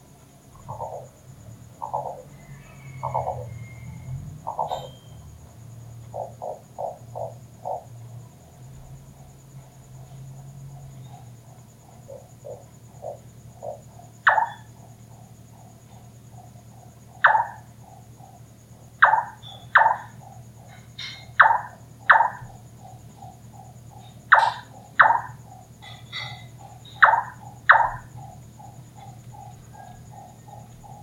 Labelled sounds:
Large-tailed Nightjar (Caprimulgus macrurus)
- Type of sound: call
- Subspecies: bimaculatus
- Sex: male
- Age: adult
- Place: Peninsular Malaysia (near Ipoh), Negeri Perak, Malaysia
- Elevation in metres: 60
- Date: 2020-10-24 05:00
- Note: These posts are to discuss the different calls and song made by the Large-tailed Nightjar. I am attempting to summarise observations over many years. Note that we have had a male Large-tailed Nightjar live with us in very close proximity for 2.5 years (day time roost in the garden) which only stopped earlier this year. This bird has become very accustomed to us and allows close observation of behaviour at other time, even 4-6am when with a mate. These are a number of calls/song made. The commonest sounds heard are the frequent territorial calls given in short bursts of 1-4 notes or in long continuous bouts for several minutes. They are described by various individual as “tok, tok, tok” (HBW 2020) or “tchonk” (Wells 1999). We think of them as the “chock-chock” calls. These are heard more often during the breeding season, and for my home we hear them more commonly from October to February. HBW describes these as the bird’s ‘song’. They have, what I call, and inverted-flag type sonogram. There is a sharp rise to the note followed by a decrescendo drag to the call. The notes last 0.2 seconds and are often repeated in couplets. Although loud they are only of 5 kilohertz (kHz) frequency. The second most often heard calls are softer ‘growling’ notes. These are most commonly used during courtship with a response from the partner. These notes last 0.1-0.2 seconds and are very low frequency of 1-2kHz. The third type of calls is the least common and hardest to record. They occur at the start of a bout of calls, may not be repeated often, and hence can be easily missed. This sequence of calling, or call structure, is one I have heard many times over the years. I call these calls the introductory or initiating calls. Usually 3-5 of these are given before a few growling notes and then a launch into the classical “chock-chock” calls. They are a low frequency 1.5 kHz calls made in a couplet of 3-4 notes. This recording 4 shows the entire call structure when calls are being initiated, as described above. Starting with the introductory notes, then low level growls followed by the explosive ‘song’. All 3 types of calls in sequence